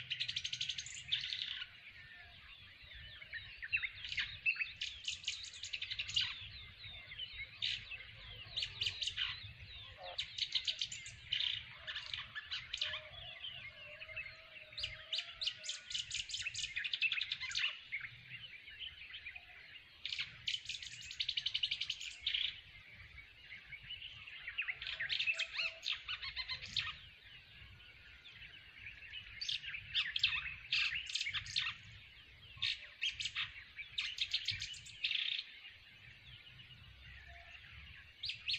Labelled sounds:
White-browed Sparrow-Weaver (Plocepasser mahali)
- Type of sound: song